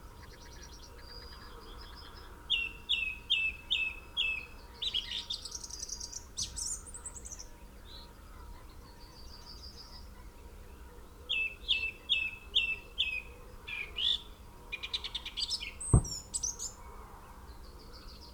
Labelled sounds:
Song Thrush (Turdus philomelos)
- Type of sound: song